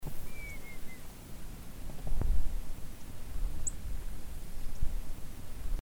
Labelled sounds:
Strange-tailed Tyrant (Alectrurus risora)
- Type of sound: flight call
- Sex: female
- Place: Estancia San Alonso (CLT), Ibera, Corrientes, Argentina
- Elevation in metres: 80
- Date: 2010-12-28 12:00
- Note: A couple of females in flight, one agresive